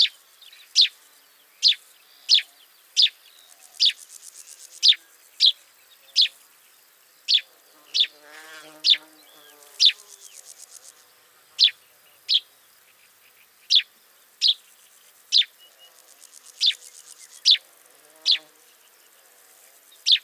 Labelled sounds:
Eurasian Tree Sparrow (Passer montanus)
- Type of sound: call